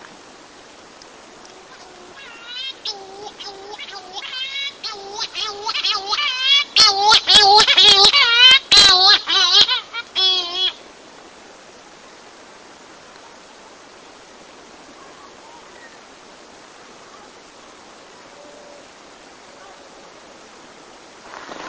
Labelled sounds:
Cory's Shearwater (Calonectris borealis)
- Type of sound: song
- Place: São Pedro (near Peniche), Leiria, Portugal
- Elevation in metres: 10
- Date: 2018-07-20 23:00
- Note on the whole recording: With Lucía Soliño